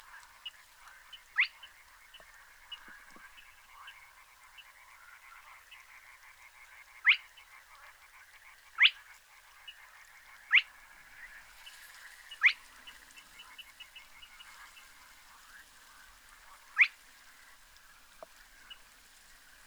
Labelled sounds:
Spotted Crake (Porzana porzana)
- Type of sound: song
- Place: Graignes-Mesnil-Angot, Manche, Normandie, France
- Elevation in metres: 0
- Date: 2018-04-24 22:47